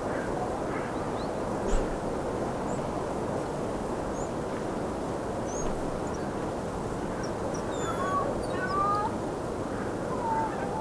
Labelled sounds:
Hawfinch (Coccothraustes coccothraustes)
- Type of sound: quiet song